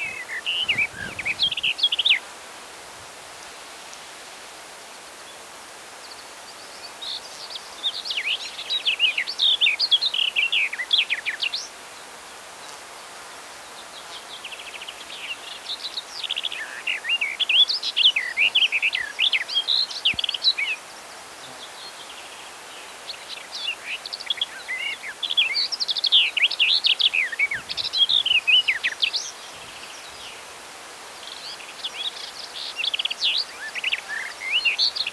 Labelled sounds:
Garden Warbler (Sylvia borin)